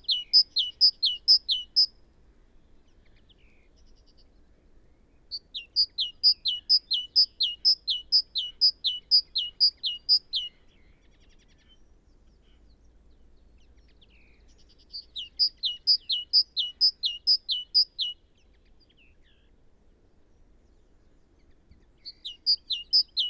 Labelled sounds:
Great Tit (Parus major)
- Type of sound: song